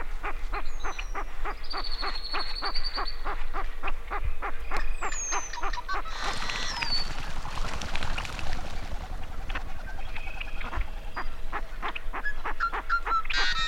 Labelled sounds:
Red-winged Blackbird (Agelaius phoeniceus)
- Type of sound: call